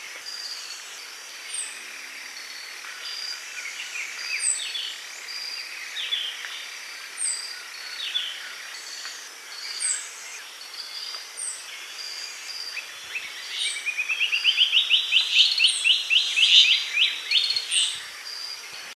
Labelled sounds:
Olivaceous Woodcreeper (Sittasomus griseicapillus)
- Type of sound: song